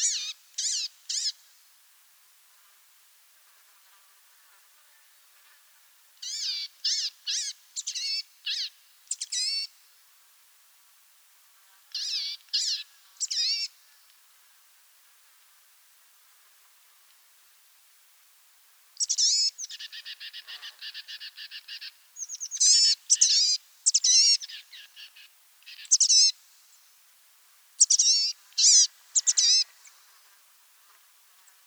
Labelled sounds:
Blue-grey Gnatcatcher (Polioptila caerulea)